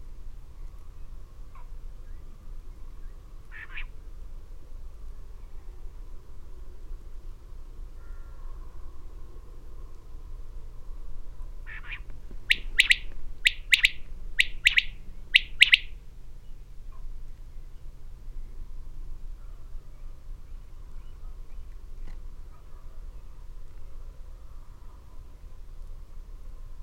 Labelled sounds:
Common Quail (Coturnix coturnix)
- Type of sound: call